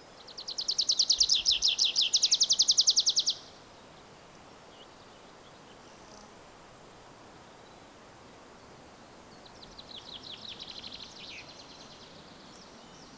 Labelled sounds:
Tree Pipit (Anthus trivialis)
- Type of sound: song